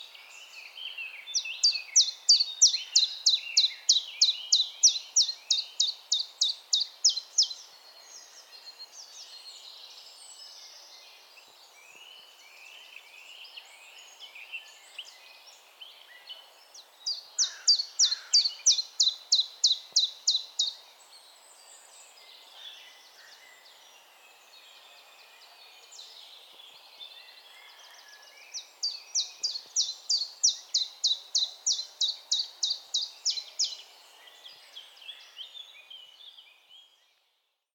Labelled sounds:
Common Chiffchaff (Phylloscopus collybita)
- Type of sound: song
- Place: Golaten, Laupen, Bern, Switzerland
- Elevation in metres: 460
- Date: 2021-04-02 10:00